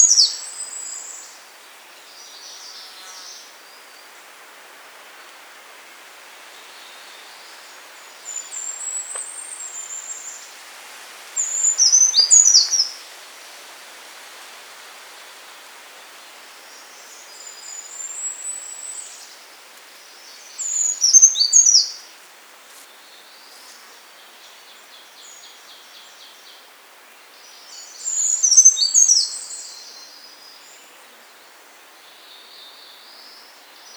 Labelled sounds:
Brown Creeper (Certhia americana)
- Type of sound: song